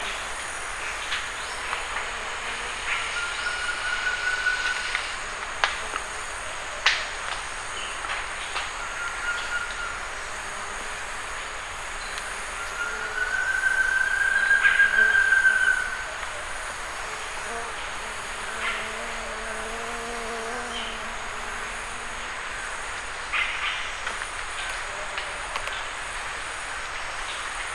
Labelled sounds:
Buff-throated Woodcreeper (Xiphorhynchus guttatus)
- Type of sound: song
- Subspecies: guttatoides
- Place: Gareno Lodge, Napo, Ecuador
- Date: 2006-02-18 13:00
- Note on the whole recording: ID certainty 95%. (Archiv. tape 193 side A track 42 seq. A)